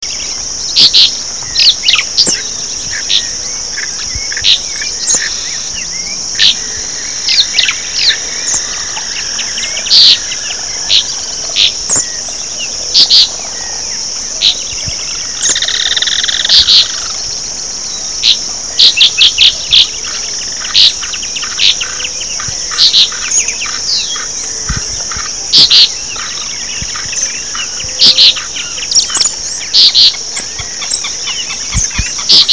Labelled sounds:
Brown-chested Martin (Progne tapera)
- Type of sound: call, song
- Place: Reserva Ecológica de Guapiaçu, RJ, Brazil
- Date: 2007-10-08 9:01